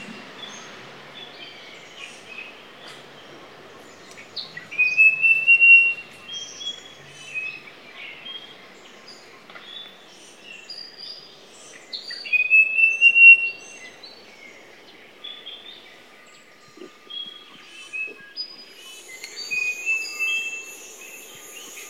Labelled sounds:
Scaly-breasted Illadopsis (Illadopsis albipectus)
- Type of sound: song
- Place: Shibuye (near Kakamega), Shinyalu, Kakamega County, Kenya
- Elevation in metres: 1600
- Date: 2022-06-08 12:24